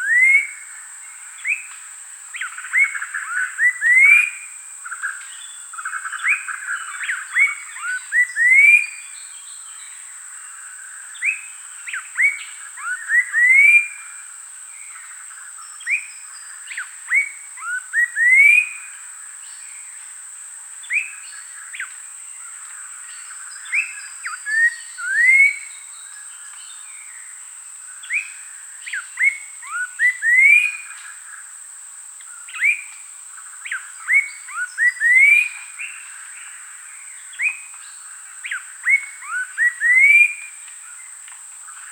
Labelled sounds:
Tanzanian Illadopsis (Illadopsis distans)